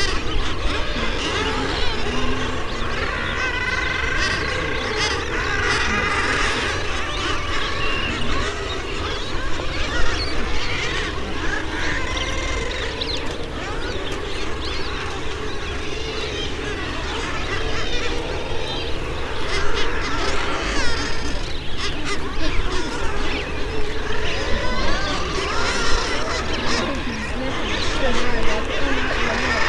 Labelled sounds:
Common Murre (Uria aalge)
- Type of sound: call